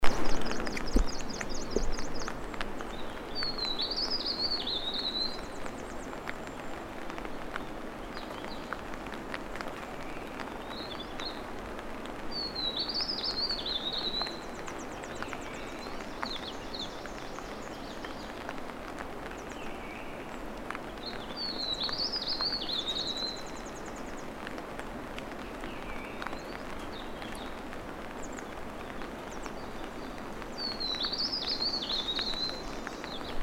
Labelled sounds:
Chinese Cupwing (Pnoepyga mutica)
- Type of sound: song
- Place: Hailuogou, Minya Konka, Sichuan, China
- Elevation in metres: 2800
- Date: 2022-06-29 13:00
- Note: rainy